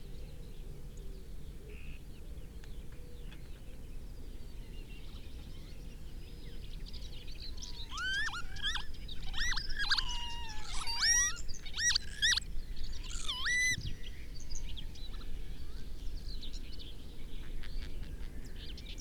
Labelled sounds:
Northern Lapwing (Vanellus vanellus)